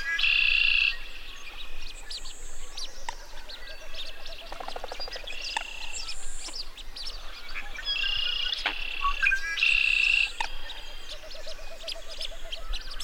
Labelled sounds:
Blåvingeand (Anas discors)
- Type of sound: call